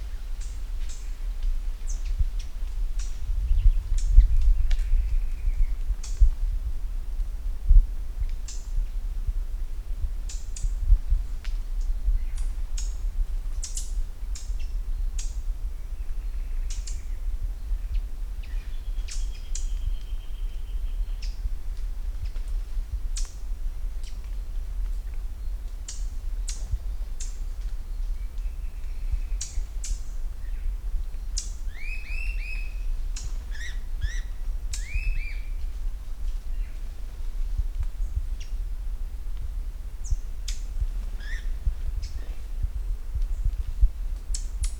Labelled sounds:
Sibilant Sirystes (Sirystes sibilator)
- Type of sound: song